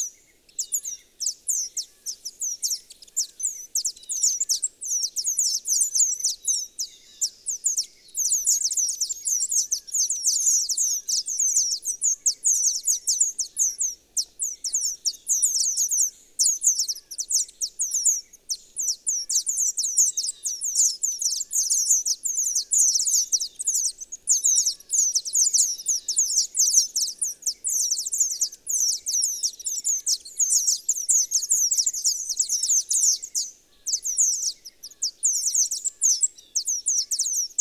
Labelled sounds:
Gilt-edged Tanager (Tangara cyanoventris)
- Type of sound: alarm call